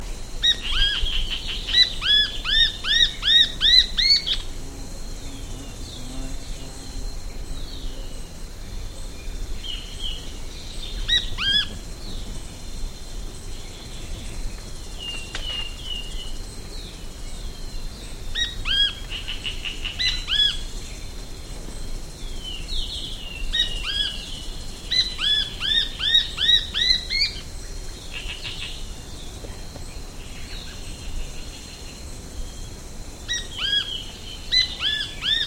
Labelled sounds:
Stripe-breasted Spinetail (Synallaxis cinnamomea)
- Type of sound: song
- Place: Ocaña, Agua de la Virgen, Cerro de la virgen, Norte de Santander, Colombia
- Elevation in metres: 1600
- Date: 2005-07-31 5:46